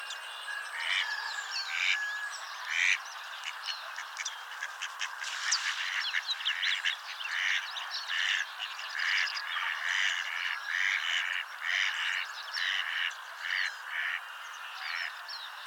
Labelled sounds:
Mexican Duck (Anas diazi)
- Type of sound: call
- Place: Parque Estatal Sierra Morelos, Toluca de Lerdo, Toluca, Estado de México, Mexico
- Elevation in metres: 2700
- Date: 2021-08-19 07:30